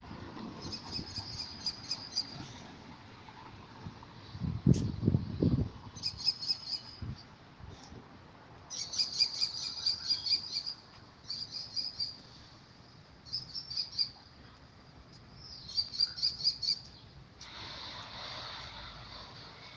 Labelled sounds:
American Kestrel (Falco sparverius)
- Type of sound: flight call
- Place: San Borja, Provincia de Lima, Municipalidad Metropolitana de Lima, Peru
- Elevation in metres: 160
- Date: 2022-07-22 12:00